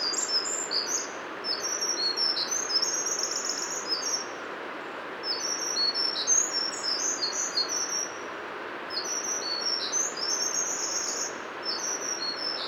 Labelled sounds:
Plumbeous Water Redstart (Phoenicurus fuliginosus)
- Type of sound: song